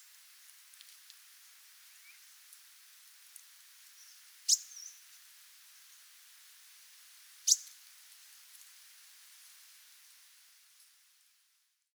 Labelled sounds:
Mrs. Gould's Sunbird (Aethopyga gouldiae)
- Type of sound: subsong